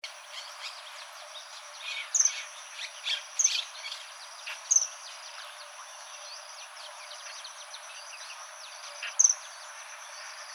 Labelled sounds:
Common Kingfisher (Alcedo atthis)
- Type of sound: call
- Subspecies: bengalensis
- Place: SYSU of Zhuhai, Zhuhai Shi, Guangdong Sheng, China
- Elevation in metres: 10
- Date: 2014-08-27 07:30